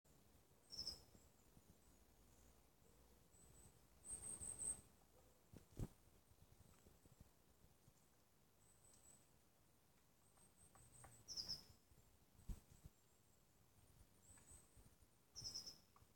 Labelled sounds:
Dunnock (Prunella modularis)
- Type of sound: call, flight call
- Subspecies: modularis
- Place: Gauja River, Valmiera, Latvia
- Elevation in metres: 40
- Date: 2015-09-27 08:00
- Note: Migration flight